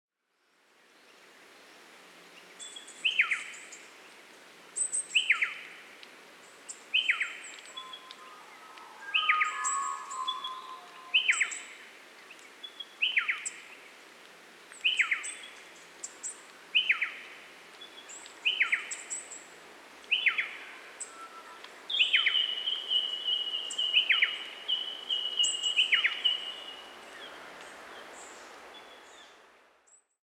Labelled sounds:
Striated Pardalote (Pardalotus striatus)
- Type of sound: song
- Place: Enfield State Forest, New South Wales, Australia
- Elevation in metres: 1100
- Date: 2020-06-26 08:00